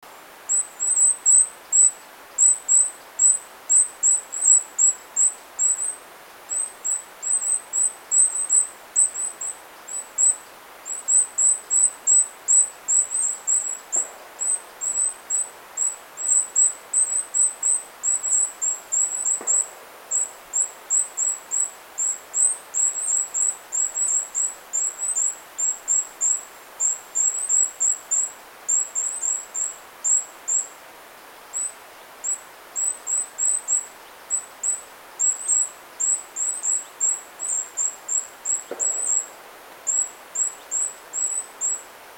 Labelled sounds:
Goldcrest (Regulus regulus)
- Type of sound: call
- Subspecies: regulus
- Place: Glen Einich path, Rothiemurchus National Park, Scotland, United Kingdom
- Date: 2006-08-12